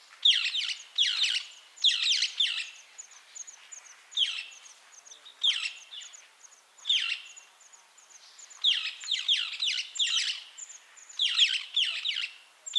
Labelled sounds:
Boat-billed Flycatcher (Megarynchus pitangua)